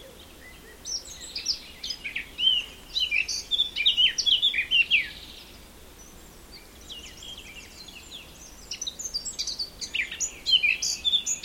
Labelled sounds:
Eurasian Blackcap (Sylvia atricapilla)
- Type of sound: song